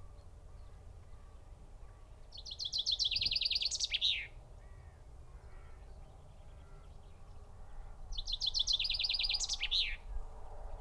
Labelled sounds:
Common Chaffinch (Fringilla coelebs)
- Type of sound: song